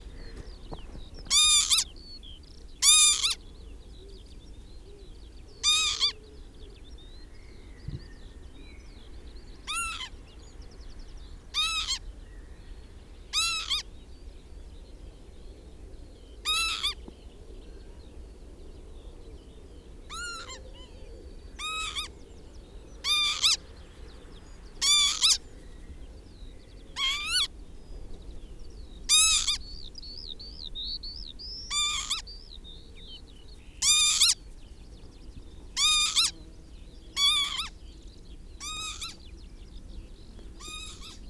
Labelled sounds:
Northern Lapwing (Vanellus vanellus)
- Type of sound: call, flight call
- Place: Ryedale District (near West Heslerton), North Yorkshire, England, United Kingdom
- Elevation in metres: 150
- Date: 2016-06-24 06:39